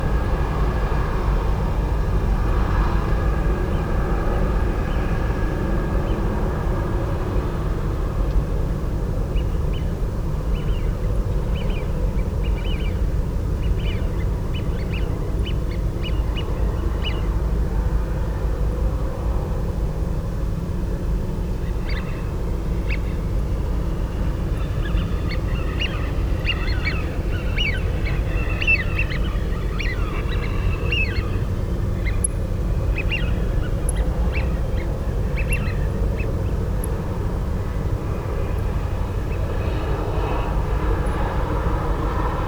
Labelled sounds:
Eurasian Wigeon (Mareca penelope)
- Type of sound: nocturnal flight call
- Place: Devesa de L'Albufera, Valencia, Spain
- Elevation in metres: 0
- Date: 2024-03-16 04:30